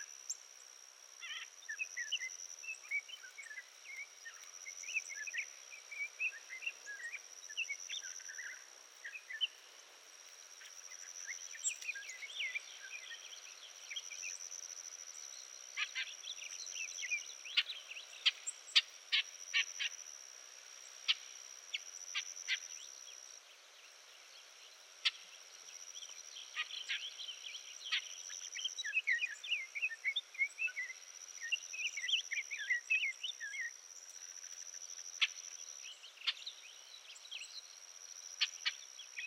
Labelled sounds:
Scott's Oriole (Icterus parisorum)
- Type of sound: subsong